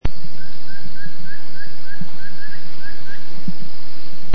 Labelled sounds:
Wing-barred Piprites (Piprites chloris)
- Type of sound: song
- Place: Explorer's Inn, Tambopata, Peru